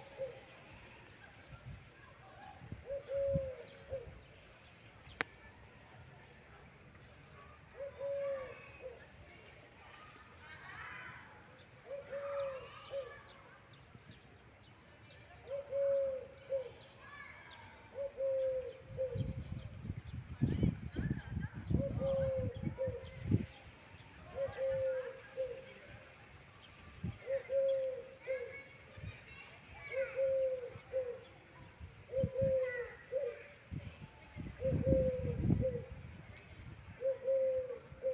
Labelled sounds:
Eurasian Collared Dove (Streptopelia decaocto)
- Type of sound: song